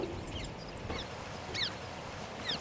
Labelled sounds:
Rose-ringed Parakeet (Psittacula krameri)
- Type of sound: call
- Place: Carolles, Manche, Normandie, France
- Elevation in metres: 60
- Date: 2022-10-31 10:00